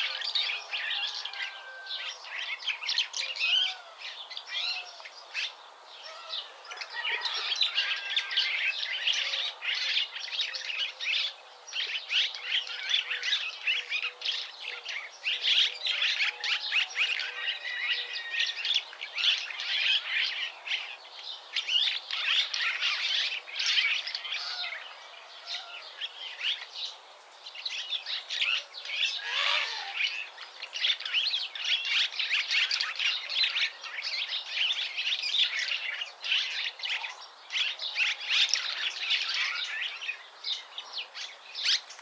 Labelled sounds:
Red-rumped Swallow (Cecropis daurica)